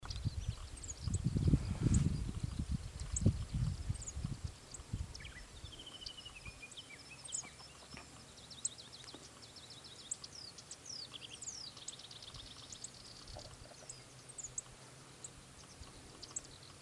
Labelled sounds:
Chestnut-eared Bunting (Emberiza fucata)
- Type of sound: call
- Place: Aso, Kumamoto Prefecture, Japan
- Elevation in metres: 800
- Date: 2013-06-16 09:30